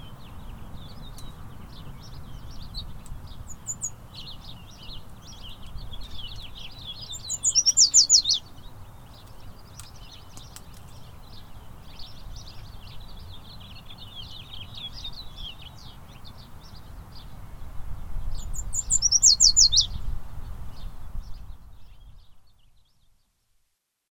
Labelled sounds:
American Yellow Warbler (Setophaga aestiva)
- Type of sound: song